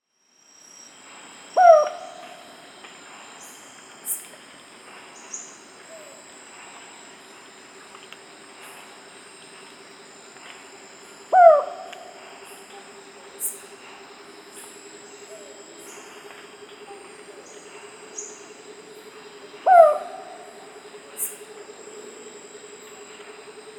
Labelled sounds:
Collared Scops Owl (Otus lettia)
- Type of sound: song
- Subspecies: lettia
- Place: KM 16-18, Kaengkrachan NP, Thailand
- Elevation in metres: 380
- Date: 2016-04-22 22:30